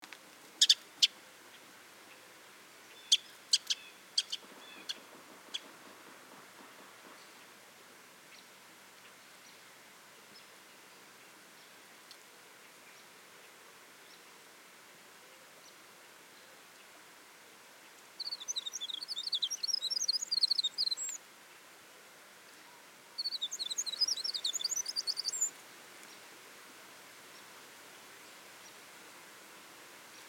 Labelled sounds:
Winter Wren (Troglodytes hiemalis)
- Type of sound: call, song
- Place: Miesville Ravine Park Reserve, Goodhue County, Minnesota, United States
- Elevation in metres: 220
- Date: 2014-04-18 08:44
- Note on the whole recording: Calls at the beginning and end of the recording, with some soft songs in between. Presumably the same bird as XC175232. Overcast and cold. Recorded with homemade parabolic reflector and Sony PCM-M10. HPF